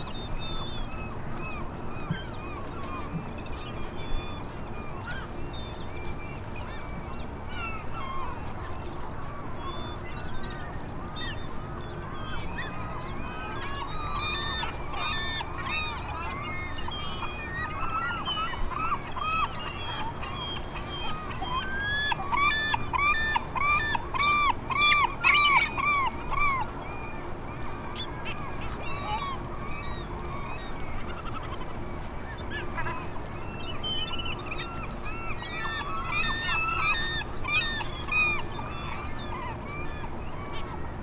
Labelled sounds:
Glaucous-winged Gull (Larus glaucescens)
- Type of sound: call